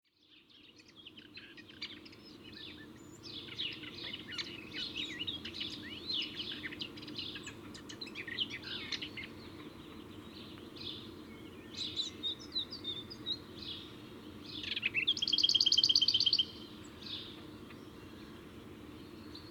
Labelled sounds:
Lesser Whitethroat (Curruca curruca)
- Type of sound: song
- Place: Vehmaa, Vakka-Suomi, Finland
- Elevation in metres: 30
- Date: 2007-06-26 06:00